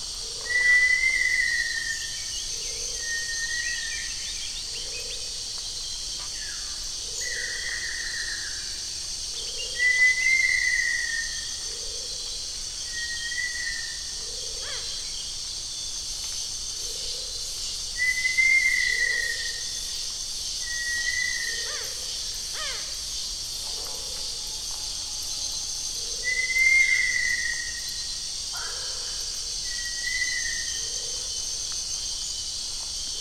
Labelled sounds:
Little Tinamou (Crypturellus soui)
- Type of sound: song